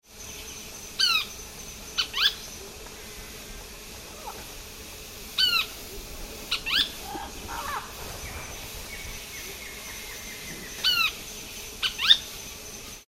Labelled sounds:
Plain-crowned Spinetail (Synallaxis gujanensis)
- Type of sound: song
- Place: Sachavacayoc Lodge, Tambopata, Peru
- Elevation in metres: 200
- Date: 2014-10-27 07:00